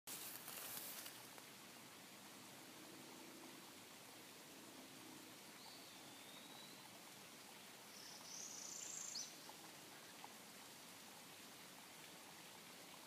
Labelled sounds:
Northern Parula (Setophaga americana)
- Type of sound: call, song
- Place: Elizabeth (near Buena Vista), Allegheny County, Pennsylvania, United States
- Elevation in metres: 220
- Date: 2014-06-01 15:30
- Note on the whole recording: Saw this small (Warbler-size) bird without binoculars fly from one tree to another but couldn't make out any details. Appeared to be staying in middle to upper levels of trees. I tried to locate it for almost 30 min. The song/call is heard at 8 sec, 19 sec, 30 sec, and 42 sec. Thanks for any help in identifying